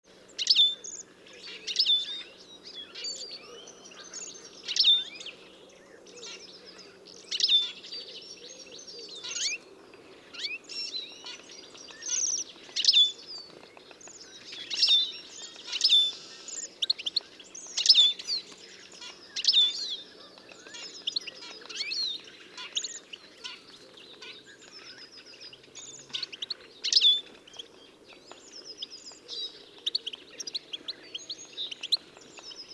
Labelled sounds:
European Goldfinch (Carduelis carduelis)
- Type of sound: call, song
- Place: Källedalen, Fröstorp, Tibro, Västergötland, Sweden
- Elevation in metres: 140
- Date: 2014-03-16 06:38